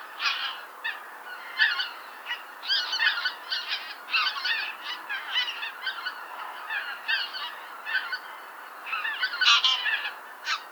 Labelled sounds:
Greater White-fronted Goose (Anser albifrons)
- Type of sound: flight call